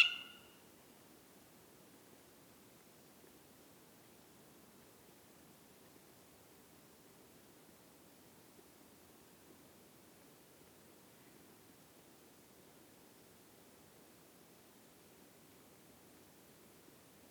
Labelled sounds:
Tawny Owl (Strix aluco)
- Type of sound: call